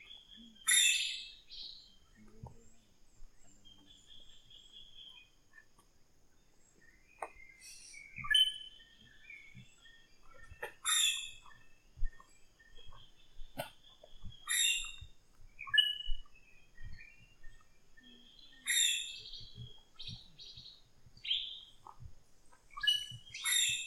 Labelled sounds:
Andaman Woodpecker (Dryocopus hodgei)
- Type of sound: call
- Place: Chidiya Tapu, South Andaman, Andaman and Nicobar Islands, India
- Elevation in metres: 60
- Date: 2019-04-28 08:00